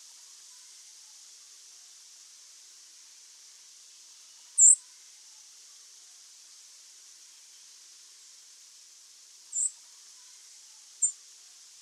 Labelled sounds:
White-throated Sparrow (Zonotrichia albicollis)
- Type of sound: call